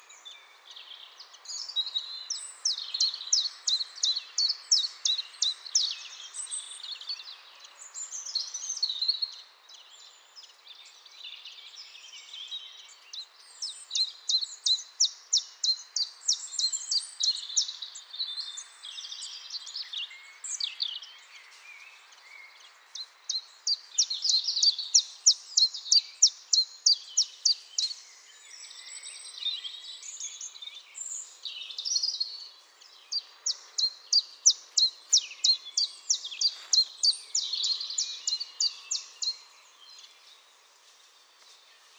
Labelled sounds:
Common Chiffchaff (Phylloscopus collybita)
- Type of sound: song
- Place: Arrondissement de Vannes (near Monteneuf), Morbihan, Bretagne, menhirs de Monteneuf, France
- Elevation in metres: 140
- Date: 2022-04-23 18:31